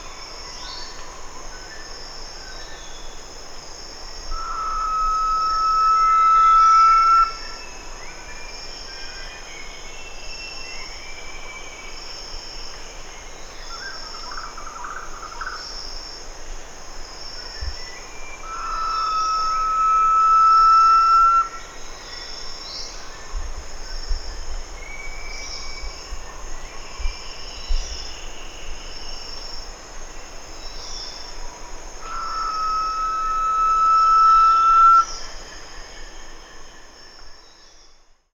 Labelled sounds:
Black-crowned Pitta (Erythropitta ussheri)
- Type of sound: song